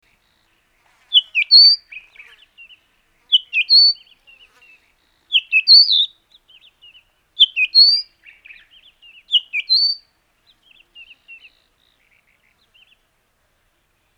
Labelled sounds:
White-browed Scrub Robin (Cercotrichas leucophrys)
- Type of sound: song
- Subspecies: leucoptera
- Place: Yabello - Mega Road, 26 km south of Yabello, Ethiopia
- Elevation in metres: 1500
- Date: 2015-01-03 10:10
- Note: songs from a bird perched hidden in a large bush in an area of dense scrub at the edge of an overgrazed plain